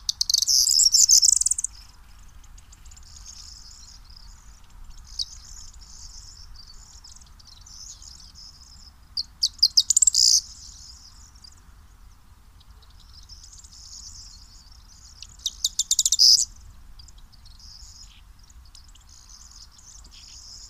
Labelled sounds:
Corn Bunting (Emberiza calandra)